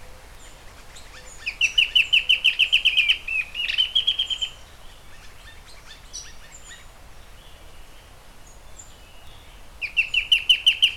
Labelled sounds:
Dusky Antbird (Cercomacroides tyrannina)
- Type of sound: song